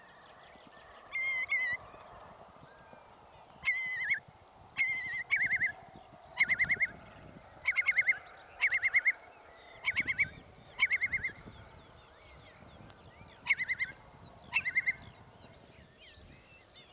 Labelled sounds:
Eurasian Curlew (Numenius arquata)
- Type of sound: flight call